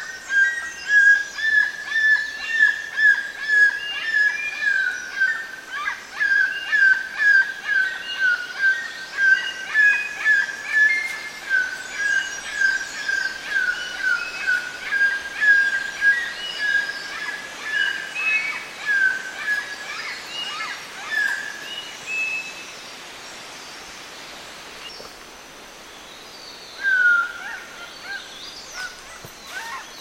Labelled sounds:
Sulawesi Hawk-Eagle (Nisaetus lanceolatus)
- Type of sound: call